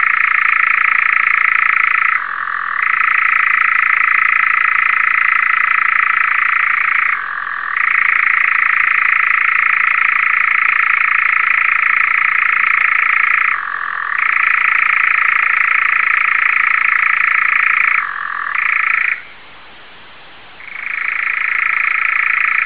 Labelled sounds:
European Nightjar (Caprimulgus europaeus)
- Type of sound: song